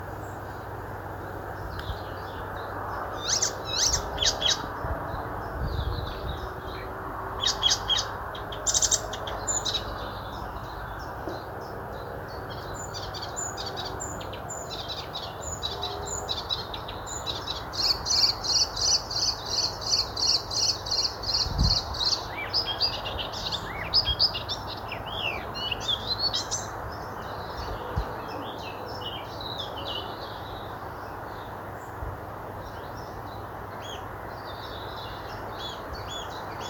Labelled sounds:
Icterine Warbler (Hippolais icterina)
- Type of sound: song
- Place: Hagenbroek, Lier, Flanders, Belgium
- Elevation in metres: 10
- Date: 2020-05-15